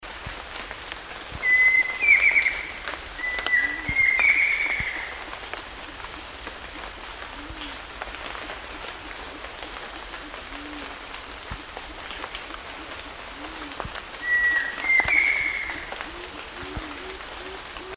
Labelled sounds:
Hook-billed Kingfisher (Melidora macrorrhina)
- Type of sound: song
- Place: Kiunga Km17 on road to Tabubil, Papua New Guinea
- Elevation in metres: 200
- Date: 2009-07-15 17:00